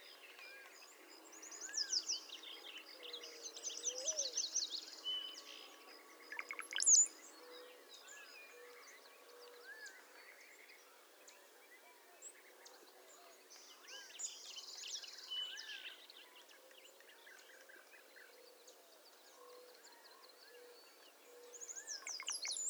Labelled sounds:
Brown-headed Cowbird (Molothrus ater)